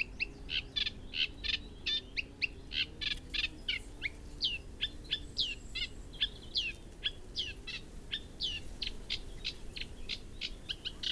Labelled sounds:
Eurasian Reed Warbler (Acrocephalus scirpaceus)
- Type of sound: song